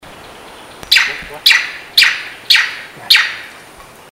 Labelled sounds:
Crested Coua (Coua cristata)
- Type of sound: call
- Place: Parc Mosa, Ifaty, Toliara, Madagascar
- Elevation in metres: 20
- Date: 2013-11-28 10:30